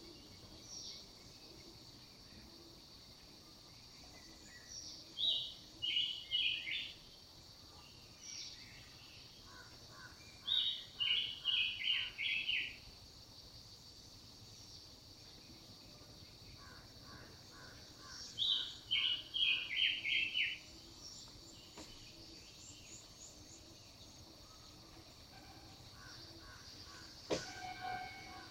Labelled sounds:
Large-billed Crow (Corvus macrorhynchos)
- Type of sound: call